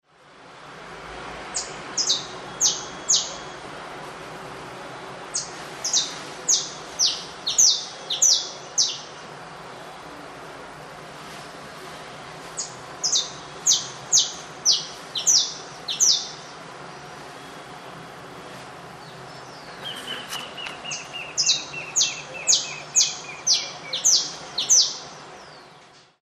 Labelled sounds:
Saffron Finch (Sicalis flaveola)
- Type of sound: song
- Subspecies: valida
- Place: Loja City, Urban Area, Loja, Ecuador
- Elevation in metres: 2100
- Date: 2015-03-23 07:30
- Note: Recorded in the Universidad Técnica Particular de Loja campus